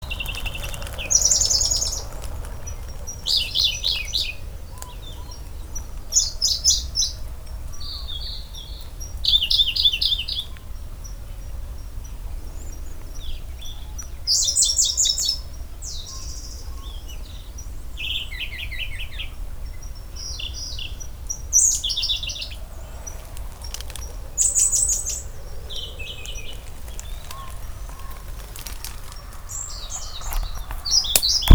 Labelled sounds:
Siberian Blue Robin (Larvivora cyane)
- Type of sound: song
- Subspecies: bochaiensis
- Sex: male
- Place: Khasanskiy rayon, Primorskiy kray, Russian Federation
- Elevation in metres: 130
- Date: 2015-05-14 07:30